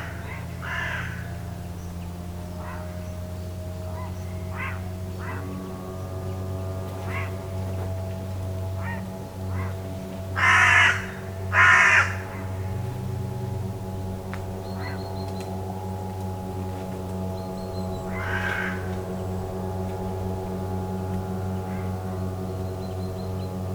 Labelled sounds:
Hooded Crow (Corvus cornix)
- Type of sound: alarm call